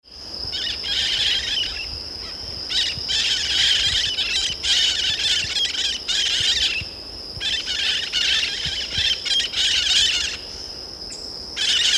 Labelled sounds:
White-eyed Parakeet (Psittacara leucophthalmus)
- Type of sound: call
- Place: Jujuy: 1 km N PN Calilegua: Bananal, Argentina
- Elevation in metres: 600
- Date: 2000-02-20 08:30
- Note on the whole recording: Also Aratinga mitrata?. Tape ref. (B: 506-527)